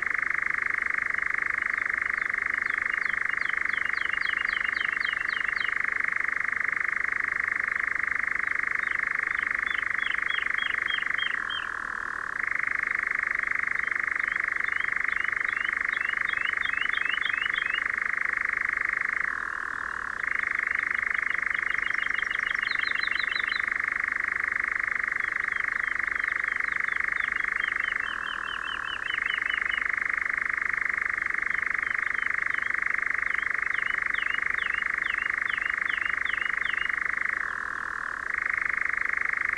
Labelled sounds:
European Nightjar (Caprimulgus europaeus)
- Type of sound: song